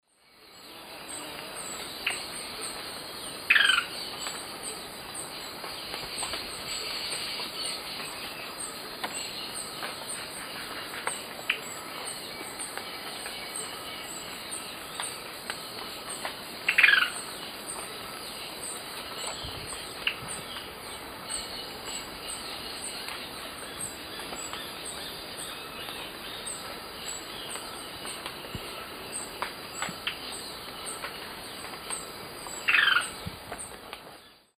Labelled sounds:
Rusty-fronted Tody-Flycatcher (Poecilotriccus latirostris)
- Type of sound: call, song
- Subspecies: caniceps
- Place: Pastaza: Kapawi area, left bank Río Pastaza, Ecuador
- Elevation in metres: 250